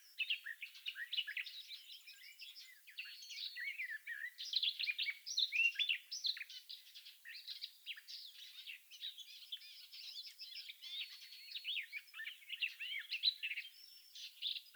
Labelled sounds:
Garden Warbler (Sylvia borin)
- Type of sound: song